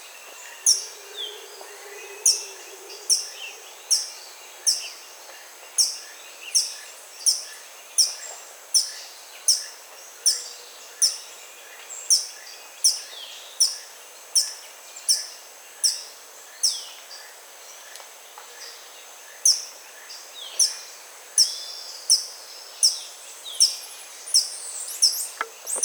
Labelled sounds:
Black-headed Tody-Flycatcher (Todirostrum nigriceps)
- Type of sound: call
- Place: San Francisco Nature Reserve, Torti, Panama
- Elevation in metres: 320
- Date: 2019-02-24 07:30